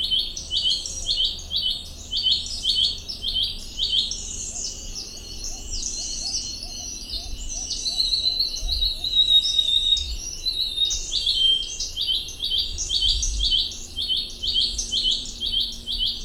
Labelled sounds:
Giant White-eye (Megazosterops palauensis)
- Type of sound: song